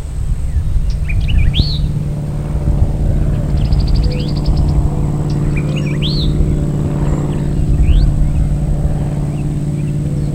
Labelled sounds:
White-eyed Vireo (Vireo griseus)
- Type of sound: song